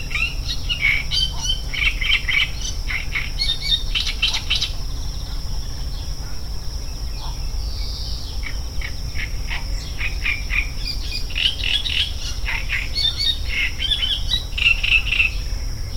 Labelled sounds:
Great Reed Warbler (Acrocephalus arundinaceus)